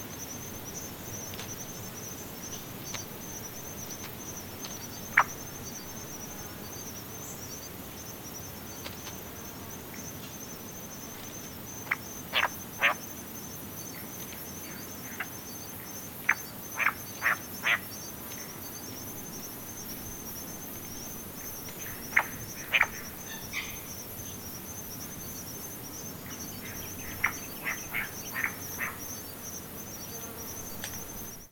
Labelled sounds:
Eastern Whipbird (Psophodes olivaceus)
- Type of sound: call
- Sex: female, male
- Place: Barren Grounds Nature Reserve, New South Wales, Australia
- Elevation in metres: 600
- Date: 2016-12-04 09:00
- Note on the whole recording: Grunt contact calls between pair of birds feeding. Female in foreground with male a distance away. Rustling sounds made by bird working through the undergrowth in search of food